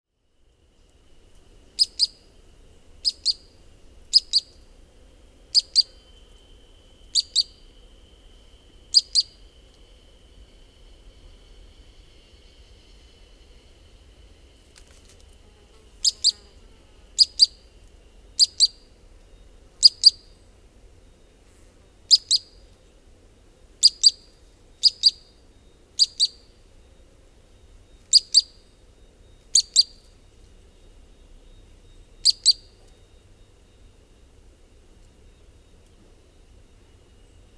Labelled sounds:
Scaled Antbird (Drymophila squamata)
- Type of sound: call
- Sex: male
- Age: adult
- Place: Tijuca National Park, Rio de Janeiro, RJ, Brazil
- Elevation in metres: 500
- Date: 2020-09-04 10:50
- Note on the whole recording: Chamados espontâneos enquanto a ave forrageava